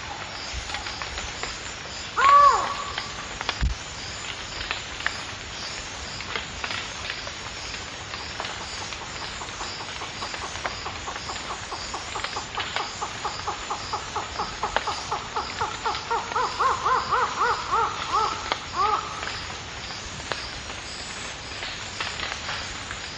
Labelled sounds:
Collared Forest Falcon (Micrastur semitorquatus)
- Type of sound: song